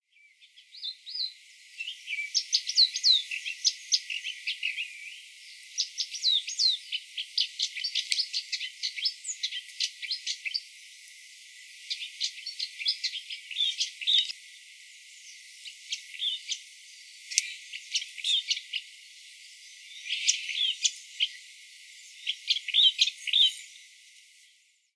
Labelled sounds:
Eurasian Blackcap (Sylvia atricapilla)
- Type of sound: song
- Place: Tarifa, Spain
- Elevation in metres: 30
- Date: 2015-03-28 13:00
- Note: Untypical song performed by migrating bird?